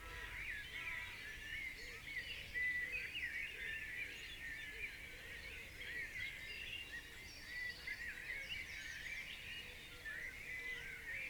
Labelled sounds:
Carrion Crow (Corvus corone)
- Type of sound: call